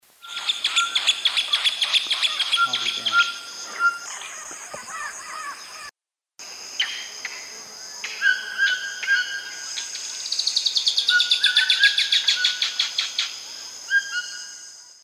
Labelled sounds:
Amazon Kingfisher (Chloroceryle amazona)
- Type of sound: call, song
- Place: Anavilhanas Archipelago, Brazil
- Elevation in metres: 21
- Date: 2002-09-26 17:30
- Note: Igapó forest on island